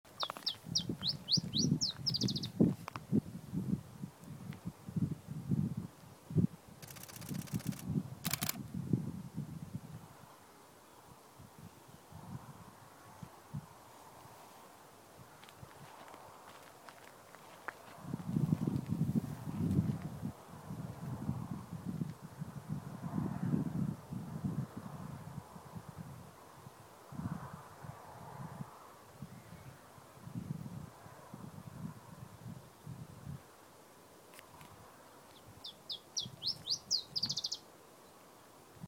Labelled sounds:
Iberian Chiffchaff (Phylloscopus ibericus)
- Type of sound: song
- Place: South Tyneside District, Tyne and Wear, England, United Kingdom
- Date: 2013-04-24 16:00
- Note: Please note that in this recording there is NO playback being used, however Iberian Chiffchaff recording was played to the bird during the day in order to observe its reaction, the reaction was the bird singing back and displaying to the recording